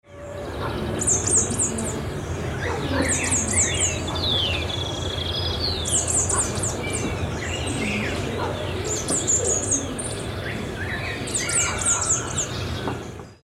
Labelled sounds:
Cinereous Conebill (Conirostrum cinereum)
- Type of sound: dawn song
- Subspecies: fraseri
- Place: Pichincha: La Buena Esperanza, Tumbaco, Ecuador
- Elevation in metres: 2300
- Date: 1999-04-28 09:30